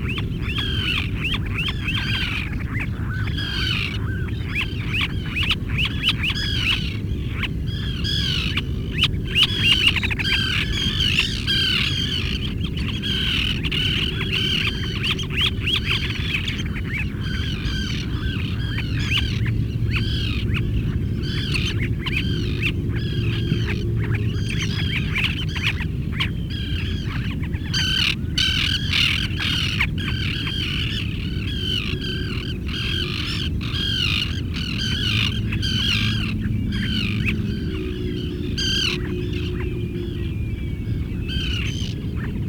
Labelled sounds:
Semipalmated Plover (Charadrius semipalmatus)
- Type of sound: call